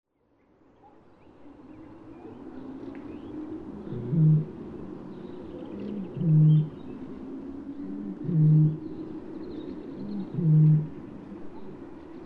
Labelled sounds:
Eurasian Bittern (Botaurus stellaris)
- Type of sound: song
- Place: Dojlidy Ponds, Białystok, Podlaskie Voivodeship, Poland
- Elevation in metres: 140
- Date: 2015-04-03 19:30
- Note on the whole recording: habitat: ponds in town borders